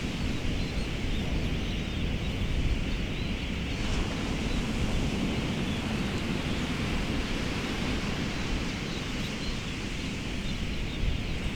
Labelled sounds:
Dunlin (Calidris alpina)
- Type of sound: call